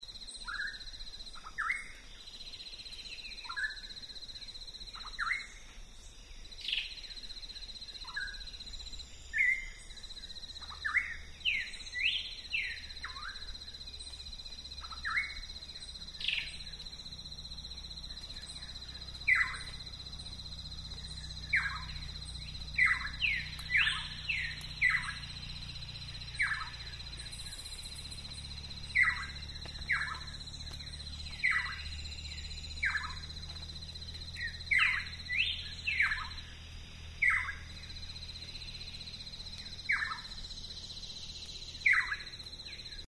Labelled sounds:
Rosy Thrush-tanager (Rhodinocichla rosea)
- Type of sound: song
- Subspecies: harterti
- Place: Laguna Tabacal, Colombia
- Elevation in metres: 1380
- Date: 2013-02-08 10:00
- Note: Female calls